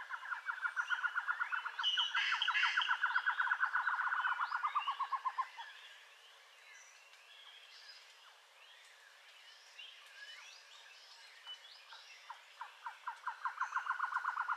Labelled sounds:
Citreoline Trogon (Trogon citreolus)